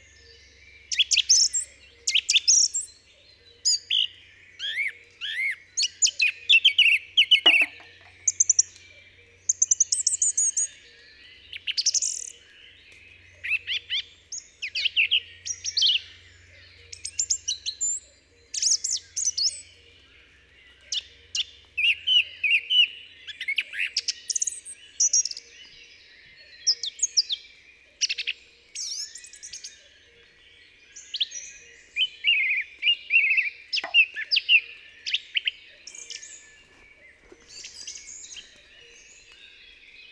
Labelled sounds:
Song Thrush (Turdus philomelos)
- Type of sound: song